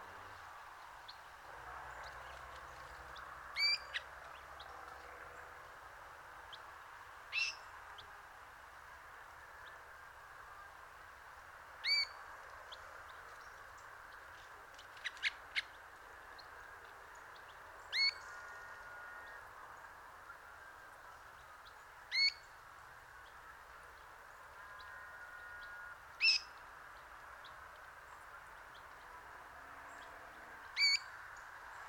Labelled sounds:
Nutting's Flycatcher (Myiarchus nuttingi)
- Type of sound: call